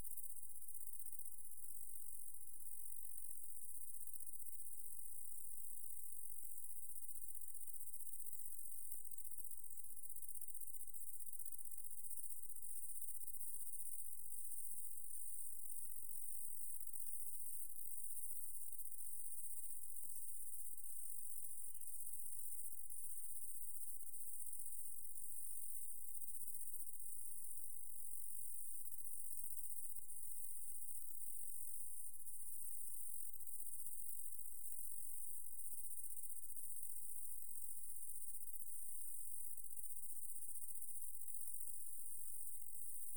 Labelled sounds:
Great Green Bush-cricket (Tettigonia viridissima)
- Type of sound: calling song